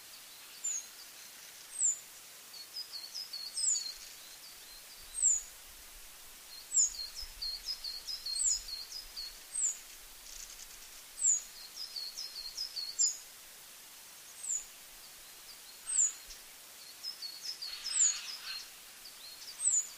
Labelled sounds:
Mistle Thrush (Turdus viscivorus)